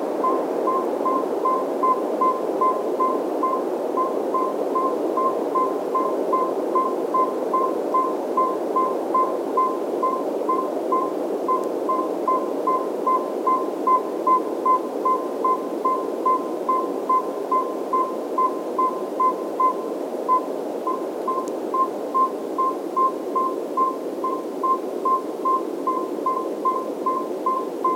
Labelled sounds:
Northern Saw-whet Owl (Aegolius acadicus)